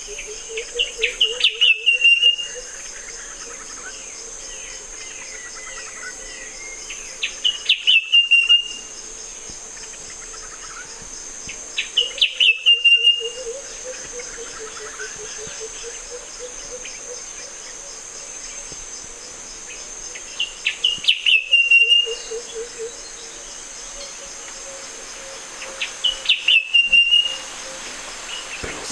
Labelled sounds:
Puvel's Illadopsis (Illadopsis puveli)
- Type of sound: song
- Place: Kakum NP, Ghana
- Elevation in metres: 140
- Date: 2018-02-04 09:00